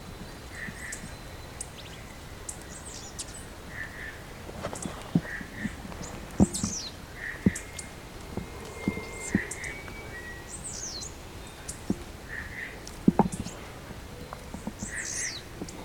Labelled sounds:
Blue-black Grassquit (Volatinia jacarina)
- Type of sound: song
- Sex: male
- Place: near La Minca below RNA El Dorado, Sierra de Santa Marta, Magdalena, Colombia
- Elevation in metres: 800
- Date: 2016-04-03 09:00